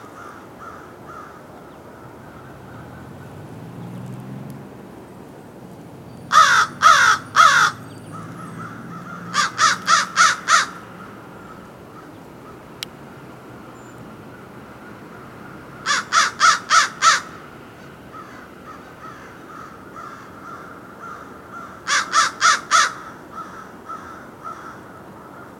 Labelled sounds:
American Crow (Corvus brachyrhynchos)
- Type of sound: call